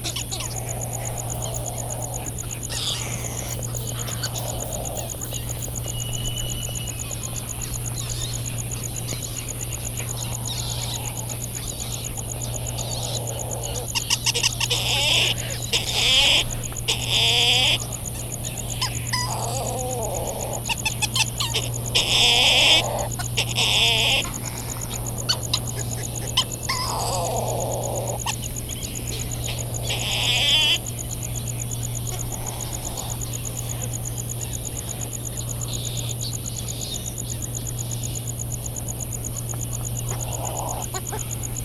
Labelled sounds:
Bonin Petrel (Pterodroma hypoleuca)